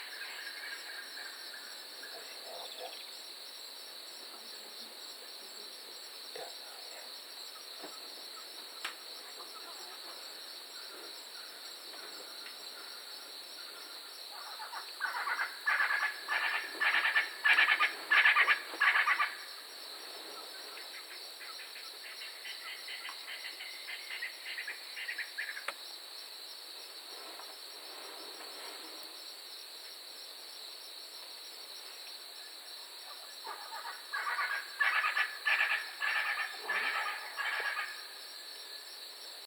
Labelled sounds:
Hildebrandt's Spurfowl (Pternistis hildebrandti)